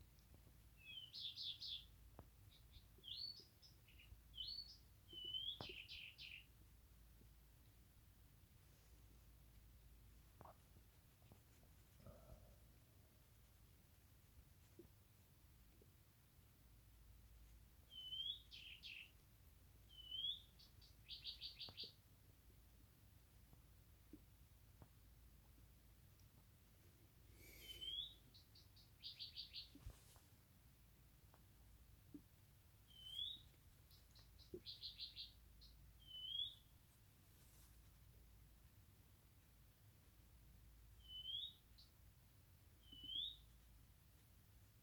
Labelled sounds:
Blyth's Reed Warbler (Acrocephalus dumetorum)
- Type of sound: song